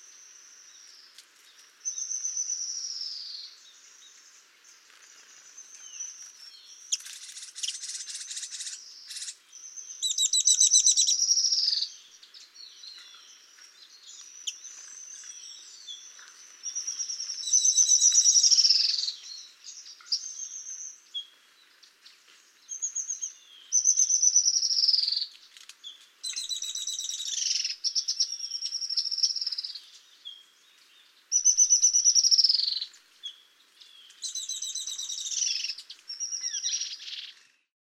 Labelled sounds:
Yellow-throated Fulvetta (Schoeniparus cinereus)
- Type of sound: call, song
- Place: Eagle Nest, Bompu camp area, Arrunachal Pradesh, India
- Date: 2018-03-31 15:00